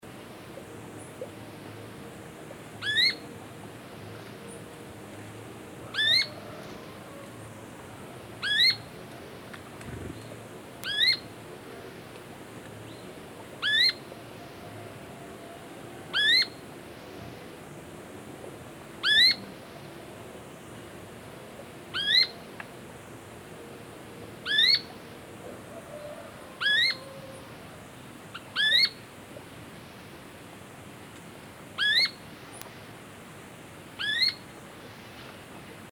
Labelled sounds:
Rufous Spinetail (Synallaxis unirufa)
- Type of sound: song
- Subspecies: unirufa
- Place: Carchi: Loma Laurel, Ecuador
- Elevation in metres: 2350
- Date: 1997-08-11 09:30